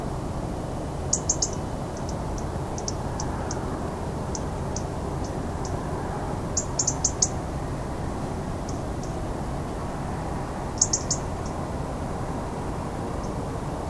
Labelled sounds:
European Robin (Erithacus rubecula)
- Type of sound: "tik" call, call
- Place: Buc, Yvelines, Île-de-France, France
- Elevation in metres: 150
- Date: 2019-08-21 07:00